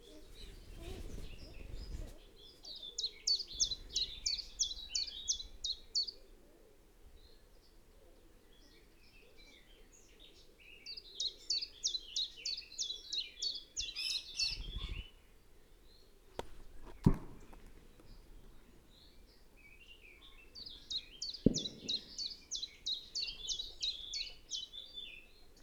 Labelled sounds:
Common Chiffchaff (Phylloscopus collybita)
- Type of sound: song
- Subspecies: collybita
- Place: Ryedale District (near West Lutton), North Yorkshire, England, United Kingdom
- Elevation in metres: 100
- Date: 2021-05-02 06:14